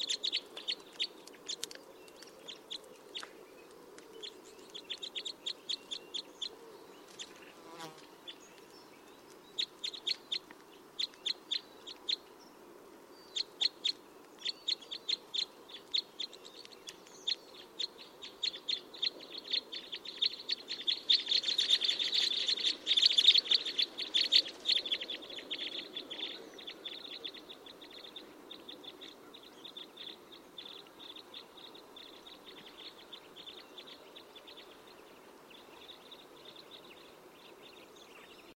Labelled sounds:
Two-barred Crossbill (Loxia leucoptera)
- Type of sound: call